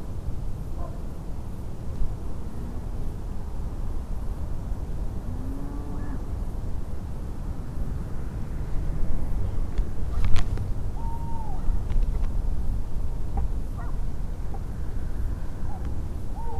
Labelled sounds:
Black-crowned Night Heron (Nycticorax nycticorax)
- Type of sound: nocturnal flight call